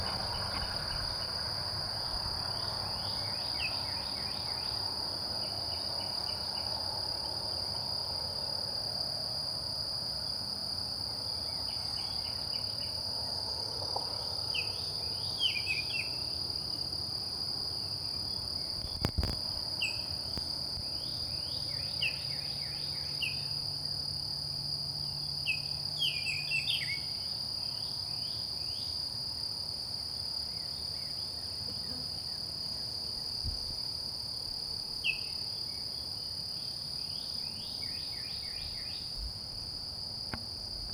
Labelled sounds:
Baltimore Oriole (Icterus galbula)
- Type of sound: call, song
- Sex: male
- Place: Red River National Wildlife Refuge- Headquarters Unit, Bossier Parish, Louisiana, United States
- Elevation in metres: 50
- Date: 2015-05-31 08:00
- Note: Breeding. Near refuge boat launch. First call at :03 again at :14 then after